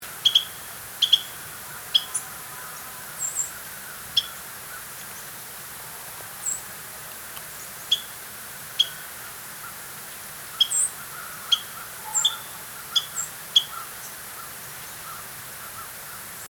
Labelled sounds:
Carolina Wren (Thryothorus ludovicianus)
- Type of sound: call
- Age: adult
- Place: 10043 Sayersbrook Road, Washington County, Missouri, United States
- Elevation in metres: 280
- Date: 2021-01-15 09:00
- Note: About 10m away in shrubs on edge of weedy field